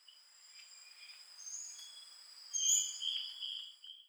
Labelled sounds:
White-bellied Kingfisher (Corythornis leucogaster)
- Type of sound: call
- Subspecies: bowdleri
- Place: Parc National de la Forêt du Banco, Abidjan, Ivory Coast
- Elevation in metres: 30
- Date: 2017-04-08 11:00
- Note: One or two birds, calling twice presumably in flight through understorey. Probably same bird(s) as XC363509, recorded one minute earlier